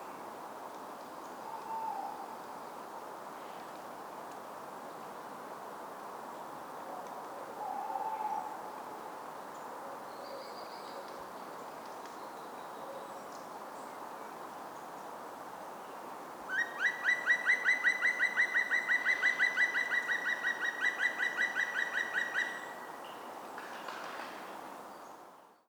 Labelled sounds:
Black Woodpecker (Dryocopus martius)